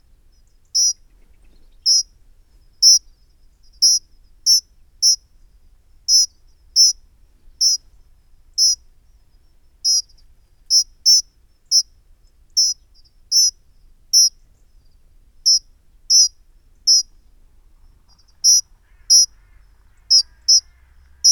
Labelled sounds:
Dunnock (Prunella modularis)
- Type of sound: call
- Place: Ryedale District (near West Lutton), North Yorkshire, England, United Kingdom
- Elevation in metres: 100
- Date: 2011-11-05 08:08